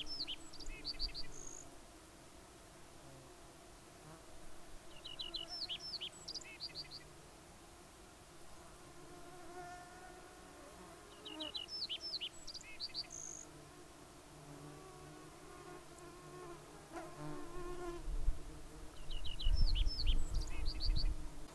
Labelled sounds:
Little Bunting (Emberiza pusilla)
- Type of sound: song